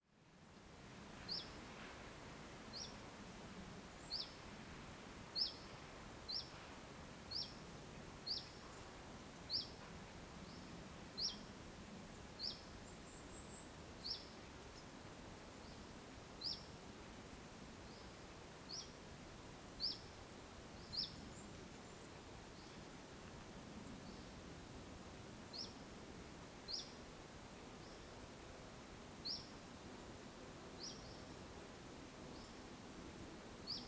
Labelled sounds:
Common Chiffchaff (Phylloscopus collybita)
- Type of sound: call, sweeoo call
- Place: Naturpark Stromberg-Heuchelberg, Baden-Württemberg, Germany
- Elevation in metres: 360
- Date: 2017-09-04 14:30